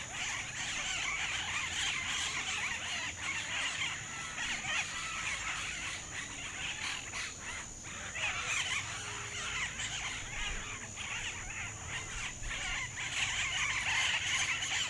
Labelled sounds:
Blue-crowned Parakeet (Thectocercus acuticaudatus)